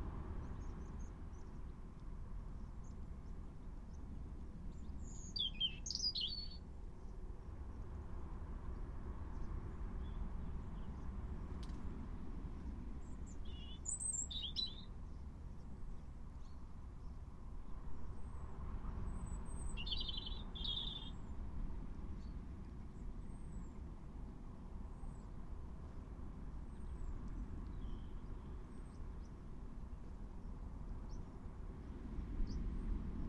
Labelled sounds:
European Robin (Erithacus rubecula)
- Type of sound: song